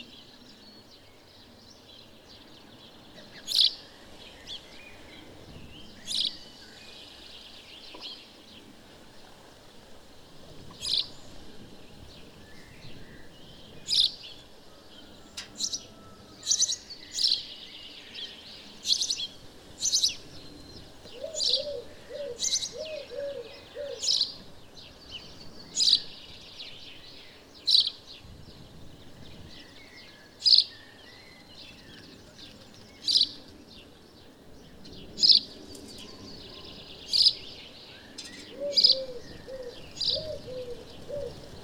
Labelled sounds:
House Sparrow (Passer domesticus)
- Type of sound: song